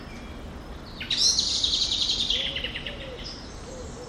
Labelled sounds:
Common Blackbird (Turdus merula)
- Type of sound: flight call
- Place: São Pedro (near Vila Real), Vila Real, Vila Real, Portugal
- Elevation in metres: 440
- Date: 2017-05-15 12:00